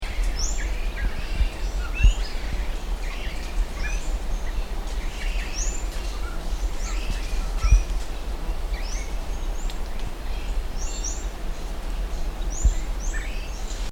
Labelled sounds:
Aztec Thrush (Ridgwayia pinicola)
- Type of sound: call
- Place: Mex, Jalisco, Volcano de Colima, Mexico
- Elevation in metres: 2600